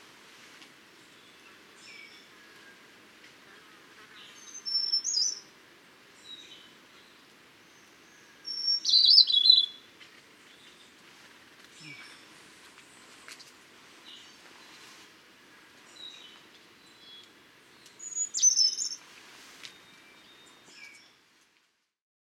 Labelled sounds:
Black-billed Nightingale-Thrush (Catharus gracilirostris)
- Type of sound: song